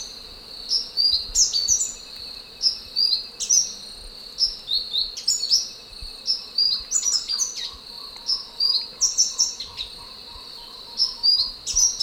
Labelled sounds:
White-bellied Crested Flycatcher (Elminia albiventris)
- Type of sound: song